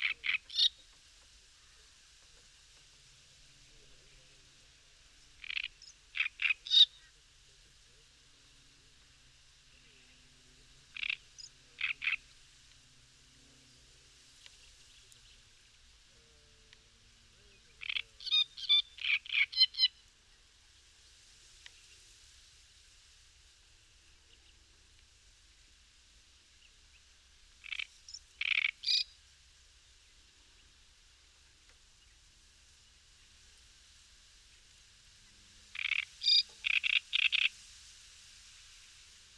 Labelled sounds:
Great Reed Warbler (Acrocephalus arundinaceus)
- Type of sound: song